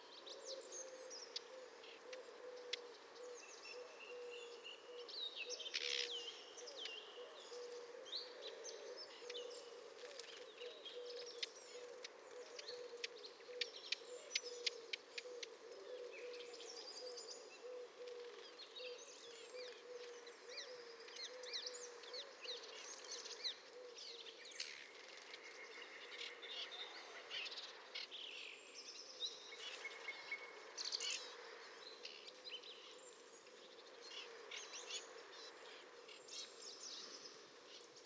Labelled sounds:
Marsh Warbler (Acrocephalus palustris)